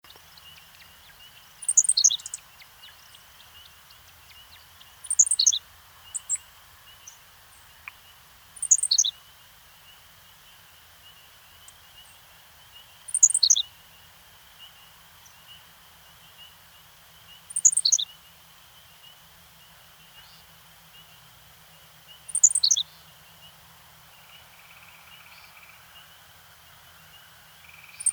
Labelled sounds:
Henslow's Sparrow (Centronyx henslowii)
- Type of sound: call, song
- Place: Tama (near Burlington), Des Moines, Iowa, United States
- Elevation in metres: 220
- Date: 2019-04-16 20:30
- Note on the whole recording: Heard first and then used playback to call in closer. This recording is in response to playback and bird is about 30ft away in tall grass prairie. Another individual seems to be calling in foreground